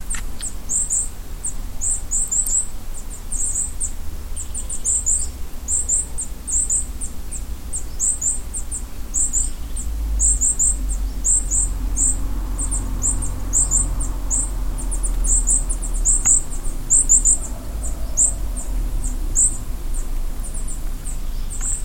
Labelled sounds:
Goldcrest (Regulus regulus)
- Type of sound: call
- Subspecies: teneriffae
- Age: adult, uncertain
- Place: La Caldera, Aguamansa (La Orotava), Tenerife, Canary Islands, Spain
- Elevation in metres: 1200
- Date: 2020-07-14 09:30
- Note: There were several adult birds and probably also juveniles calling, but they were not seen by me